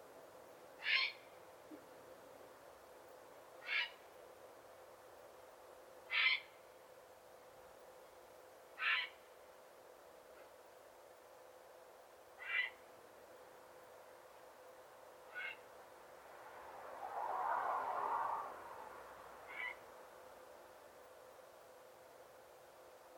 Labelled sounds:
Grey Heron (Ardea cinerea)